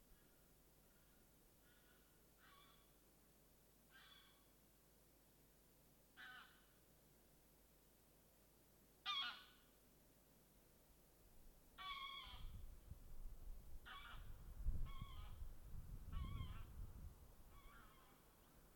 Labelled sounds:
Greylag Goose (Anser anser)
- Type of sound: flight call, nocturnal flight call
- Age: adult
- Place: Kinloch, Isle of Rum, Scotland, United Kingdom
- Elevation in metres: 10
- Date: 2021-04-10 21:45